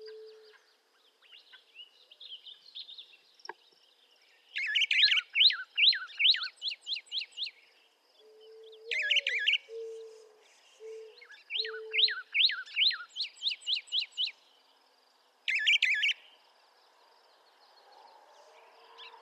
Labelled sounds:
Pyrrhuloxia (Cardinalis sinuatus)
- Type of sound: song